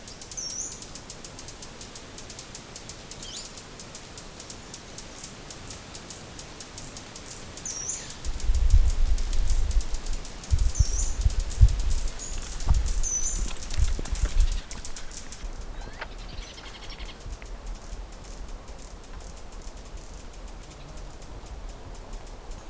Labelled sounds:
Fork-tailed Woodnymph (Thalurania furcata)
- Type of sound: alarm call, flight call
- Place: Estreito, Maranhão Fazenda Monte pio, Brazil
- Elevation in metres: 240
- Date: 2023-07-09 10:44